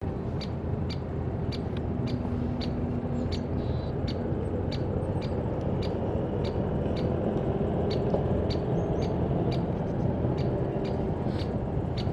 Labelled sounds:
Great Spotted Woodpecker (Dendrocopos major)
- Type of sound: call
- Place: Mykolaiv, Mykolaivs'kyi district, L'vivs'ka oblast, Ukraine
- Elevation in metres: 280
- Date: 2022-12-29 08:00